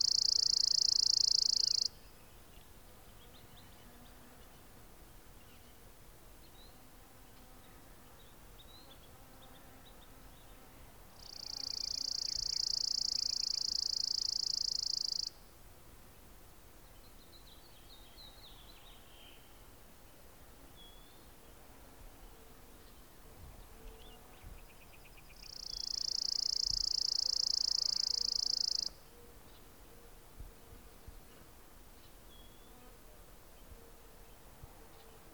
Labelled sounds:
Chipping Sparrow (Spizella passerina)
- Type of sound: song